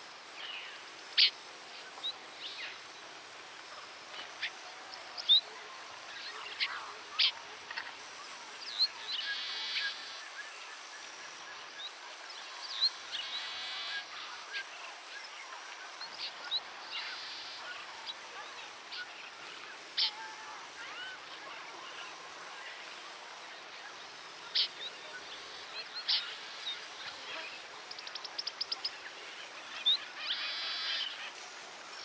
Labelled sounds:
Red-breasted Blackbird (Leistes militaris)